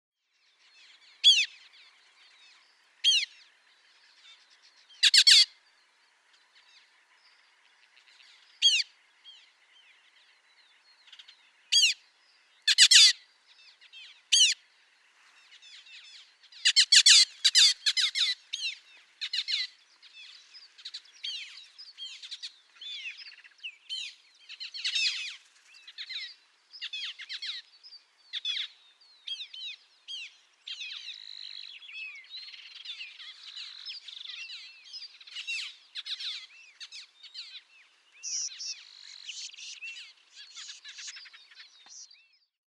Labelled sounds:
Austral Blackbird (Curaeus curaeus)
- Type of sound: call
- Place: Laguna Sofia, Puerto Natales, XII Región, Chile
- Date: 2018-12-13 08:00